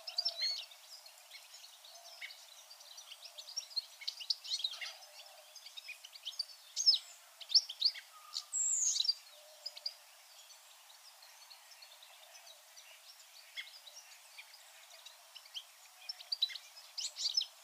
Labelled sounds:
Redwing (Turdus iliacus)